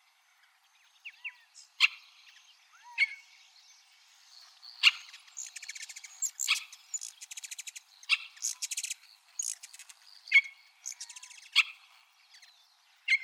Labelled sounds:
Bullock's Oriole (Icterus bullockii)
- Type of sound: call